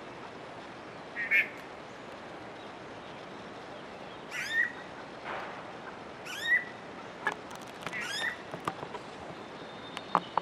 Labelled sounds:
White-throated Thrush (Turdus assimilis)